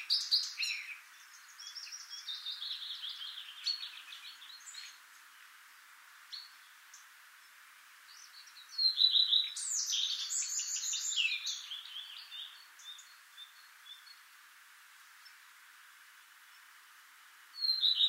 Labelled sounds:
Common Redstart (Phoenicurus phoenicurus)
- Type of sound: song